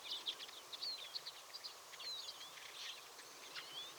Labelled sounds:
Lesser Redpoll (Acanthis cabaret)
- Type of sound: flight call
- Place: Saint-Léger-en-Yvelines, Yvelines, Île-de-France, France
- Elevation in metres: 130
- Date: 2021-01-10 08:00